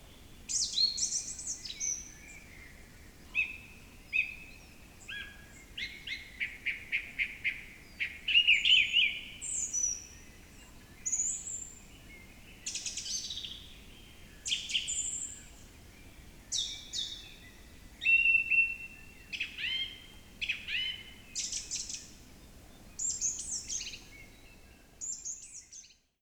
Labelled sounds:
Song Thrush (Turdus philomelos)
- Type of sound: song